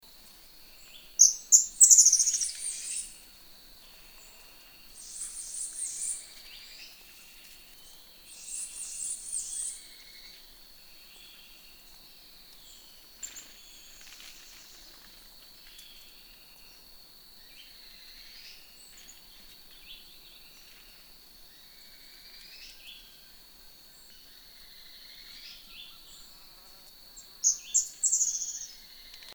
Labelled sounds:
Roraiman Flycatcher (Myiophobus roraimae)
- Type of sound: song
- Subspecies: rufipennis
- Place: Condor Mirador, Zamora-Chinchipe, Ecuador
- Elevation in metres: 1450
- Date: 2011-08-16 07:30
- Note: response to playback. This bird was initially singing spontaneously in the distance, and called in with playback, but afterwards was unresponsive. It remained hidden while singing, so was difficult to focus on (and this recording off-focus). Between song bouts it would fly to a fairly distant perch. The habitat was quite short stature forest on sandy soil